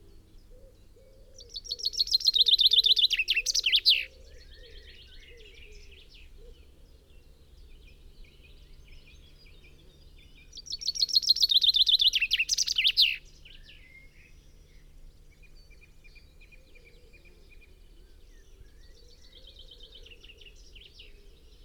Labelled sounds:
Common Chaffinch (Fringilla coelebs)
- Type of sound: song